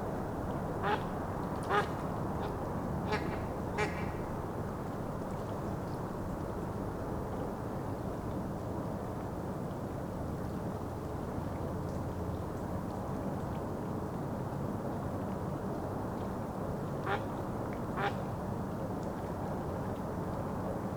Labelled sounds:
Mallard (Anas platyrhynchos)
- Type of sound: call